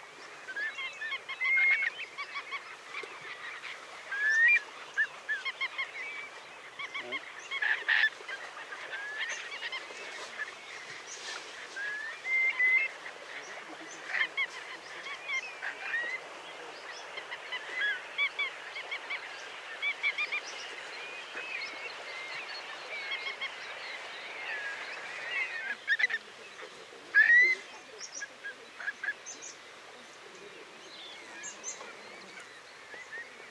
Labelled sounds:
Eurasian Curlew (Numenius arquata)